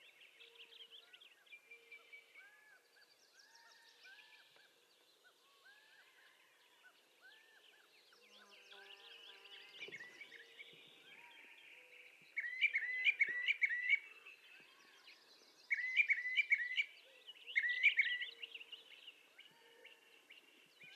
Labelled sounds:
Northern Mockingbird (Mimus polyglottos)